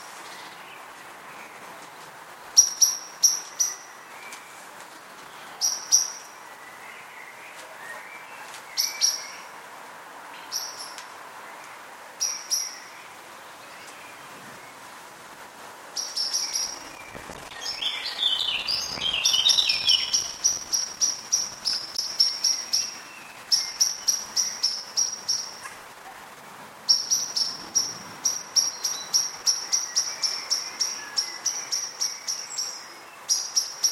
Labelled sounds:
Common Blackbird (Turdus merula)
- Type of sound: call